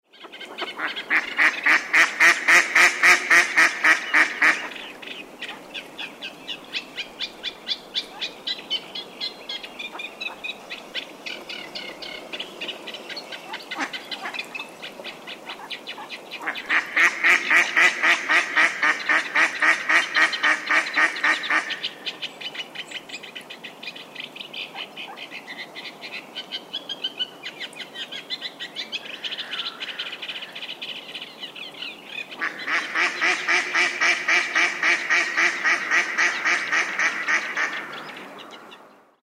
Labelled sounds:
Mallard (Anas platyrhynchos)
- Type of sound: Calls of female
- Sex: female
- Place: Steentijdsingel, Ypenburg, Den Haag, ZH, Netherlands
- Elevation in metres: -3
- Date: 2011-07-07 04:55
- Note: Female. [52.042, 4.368]